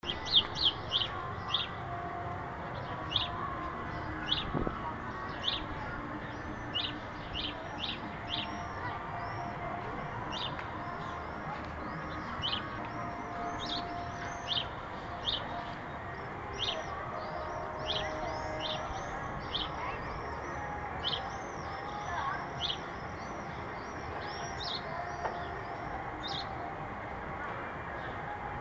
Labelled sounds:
House Sparrow (Passer domesticus)
- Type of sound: song
- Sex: male
- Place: Cheboksary, gorod Cheboksary, Chuvashia, Russian Federation
- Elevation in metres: 90
- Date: 2013-06-02 16:00